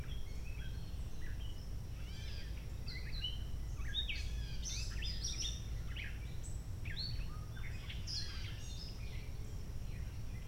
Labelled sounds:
Grey Catbird (Dumetella carolinensis)
- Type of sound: song
- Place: Marsh Creek State Park, Chester, Pennsylvania, United States
- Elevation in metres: 120
- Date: 2013-07-07 08:00
- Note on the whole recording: Habitat: dense undergrowth at the edge of mature deciduous forest and field